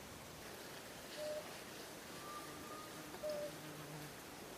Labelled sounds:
Blue Ground Dove (Claravis pretiosa)
- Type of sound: song
- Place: Fazenda São Miguel, Itajá, Goiás, Brazil
- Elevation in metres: 550
- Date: 2024-01-19 8:58
- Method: in the hand